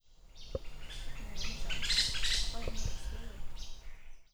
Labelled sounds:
Orange-backed Woodpecker (Reinwardtipicus validus)
- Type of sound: call, flight call
- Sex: female
- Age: adult
- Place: Taman Negara National Park, Pahang, Malaysia
- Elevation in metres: 110
- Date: 2022-12-20 13:00
- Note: Probably same individual as XC777973. Call and then suddenly flight call as female feeding in close tree suddenly flew